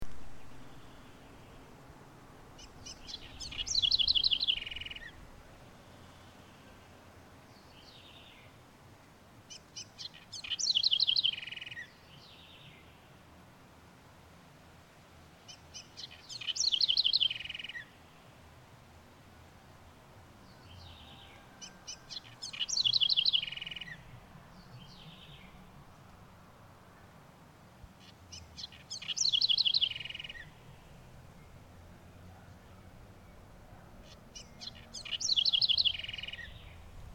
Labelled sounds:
House Wren (Troglodytes aedon)
- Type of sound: song
- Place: Foz do Iguaçu, Foz do Iguaçu, Paraná, Brazil
- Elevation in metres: 180
- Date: 2020-09-20 05:21